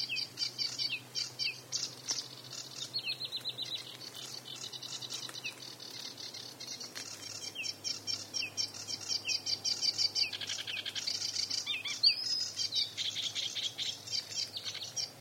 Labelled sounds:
Sedge Warbler (Acrocephalus schoenobaenus)
- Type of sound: song